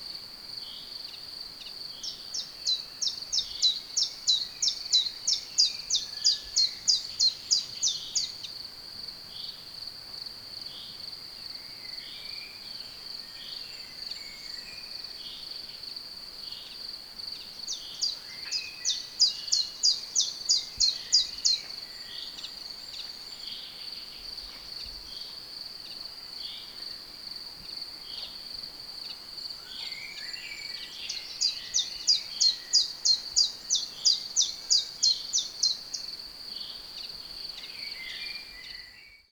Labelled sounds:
Common Chiffchaff (Phylloscopus collybita)
- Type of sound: song